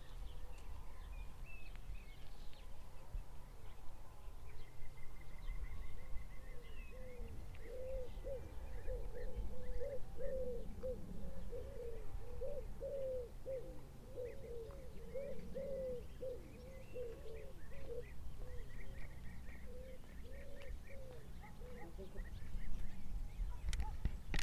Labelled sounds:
Iberian Green Woodpecker (Picus sharpei)
- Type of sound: call